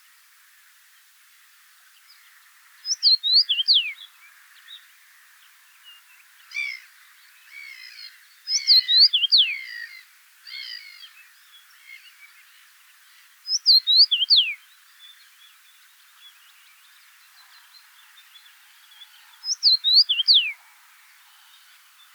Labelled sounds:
Common Rosefinch (Carpodacus erythrinus)
- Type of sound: song